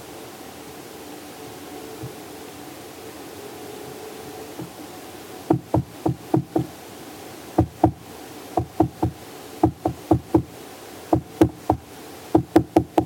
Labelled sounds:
Black Woodpecker (Dryocopus martius)
- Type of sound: drumming